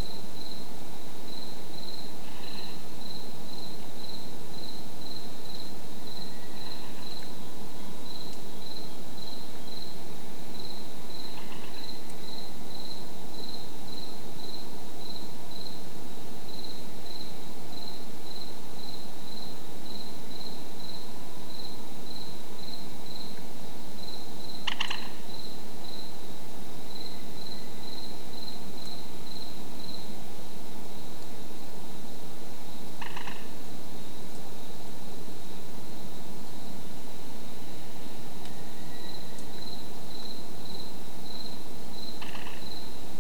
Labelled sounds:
Common Moorhen (Gallinula chloropus)
- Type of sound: nocturnal flight call